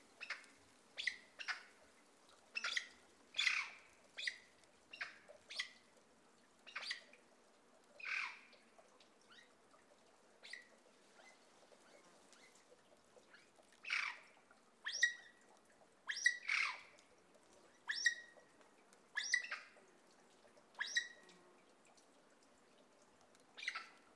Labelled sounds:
Black-throated Magpie-Jay (Calocitta colliei)
- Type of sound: call